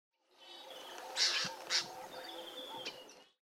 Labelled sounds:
Pringle's Puffback (Dryoscopus pringlii)
- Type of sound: call
- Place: Negele - Yabello road, Ethiopia
- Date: 2015-12-14 8:00